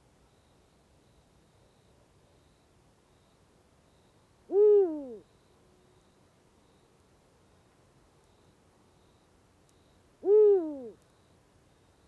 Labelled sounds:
Eurasian Eagle-Owl (Bubo bubo)
- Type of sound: song